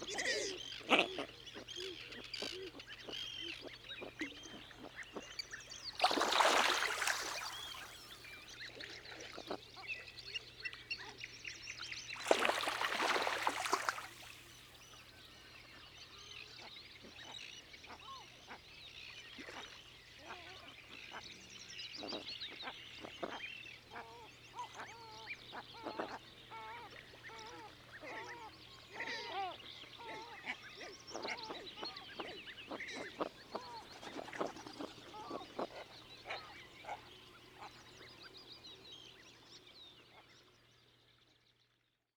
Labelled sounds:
Red-breasted Merganser (Mergus serrator)
- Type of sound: song